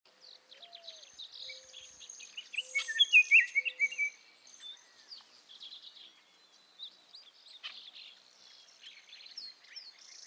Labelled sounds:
Scott's Oriole (Icterus parisorum)
- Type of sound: call, song
- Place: Portal, Arizona, United States
- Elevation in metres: 1400
- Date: 2013-04-23 06:55
- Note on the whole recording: subadult (one-year-old) male song and calls of several types, including quirck/cherk